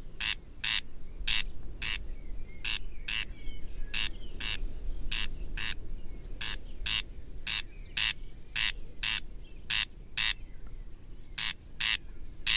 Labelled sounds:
Corn Crake (Crex crex)
- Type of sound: song